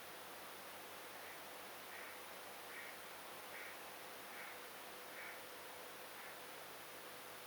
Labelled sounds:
Mallard (Anas platyrhynchos)
- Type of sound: flight call, nocturnal flight call
- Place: Wijk bij Duurstede, Utrecht, Netherlands
- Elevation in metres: 4
- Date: 2019-03-29 03:22
- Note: Nocturnal recording. Recorded from backyard. Olympus LS12. Probably a local bird